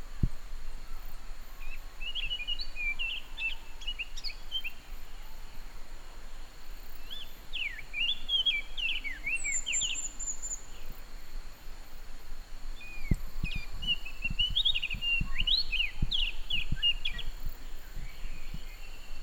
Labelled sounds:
White-chinned Myzomela (Myzomela albigula)
- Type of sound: song